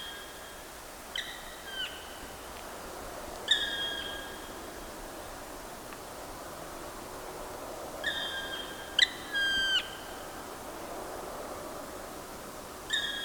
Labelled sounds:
Black Woodpecker (Dryocopus martius)